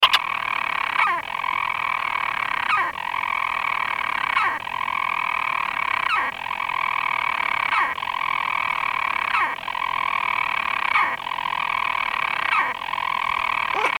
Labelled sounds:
European Storm Petrel (Hydrobates pelagicus)
- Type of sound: song
- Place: Shetland, United Kingdom
- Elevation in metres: 5
- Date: 2009-07-05